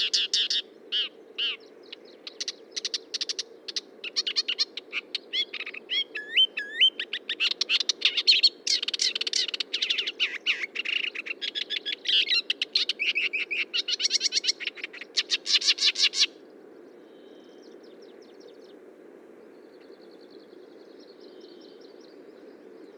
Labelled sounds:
Thick-billed Warbler (Arundinax aedon)
- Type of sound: song